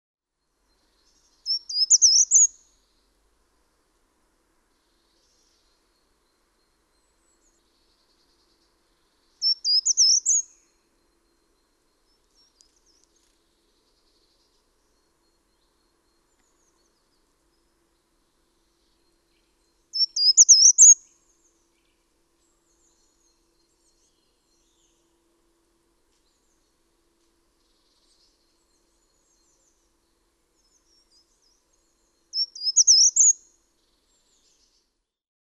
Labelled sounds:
Short-toed Treecreeper (Certhia brachydactyla)
- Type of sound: song
- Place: Lier, Antwerp, Flanders, Belgium
- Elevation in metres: 20
- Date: 2021-01-31 10:00